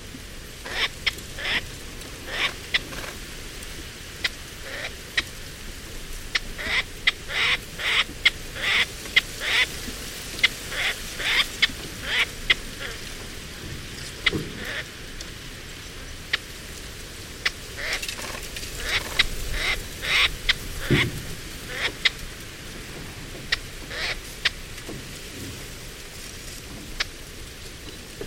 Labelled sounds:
Sakalava Rail (Zapornia olivieri)
- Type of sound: call